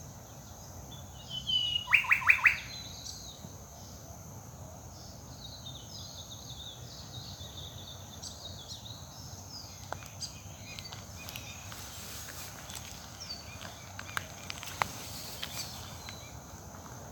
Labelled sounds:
Rufous Shrikethrush (Colluricincla rufogaster)
- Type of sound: song
- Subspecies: rufogaster
- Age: adult
- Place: Bilambil Heights, New South Wales, Australia
- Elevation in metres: 0
- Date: 2020-10-22 07:26